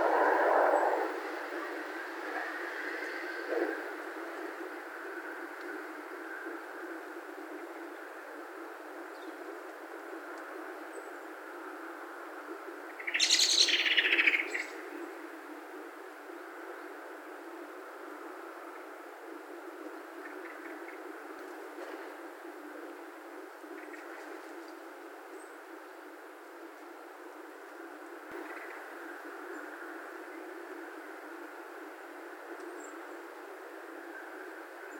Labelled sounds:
Common Blackbird (Turdus merula)
- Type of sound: call